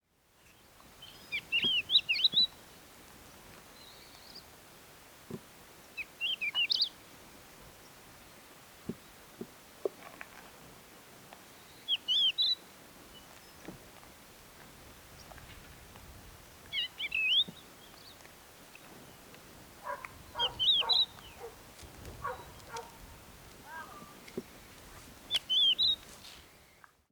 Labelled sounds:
Thekla's Lark (Galerida theklae)
- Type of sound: flight call, song
- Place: Barragem da Malhada do Peres, Tavira, Faro, Portugal
- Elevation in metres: 70
- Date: 2020-09-21 19:09